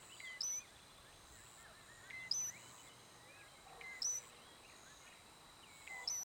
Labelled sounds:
Loggerhead Shrike (Lanius ludovicianus)
- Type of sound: song
- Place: Hephzibah, GA, United States
- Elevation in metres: 91
- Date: 2012-05-20 18:44